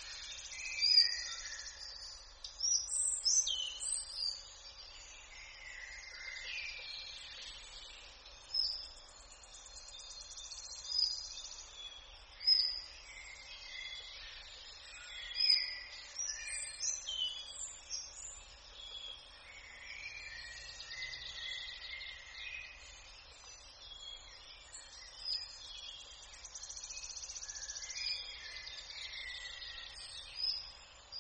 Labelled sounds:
Collared Flycatcher (Ficedula albicollis)
- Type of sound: song